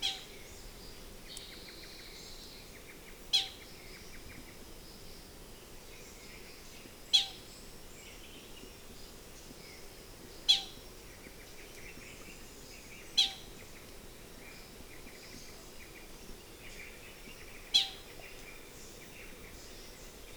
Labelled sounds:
Kinglet Manakin (Machaeropterus regulus)